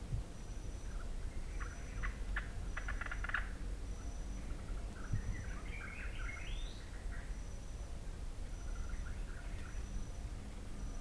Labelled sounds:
Western Nicator (Nicator chloris)
- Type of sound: call, song
- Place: Dankelekele, Guinea
- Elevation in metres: 10
- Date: 2022-03-27 08:00